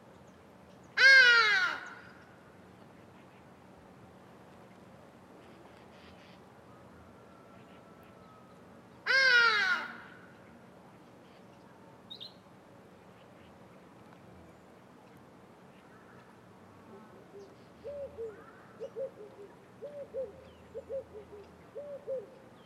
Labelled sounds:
Hadada Ibis (Bostrychia hagedash)
- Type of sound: call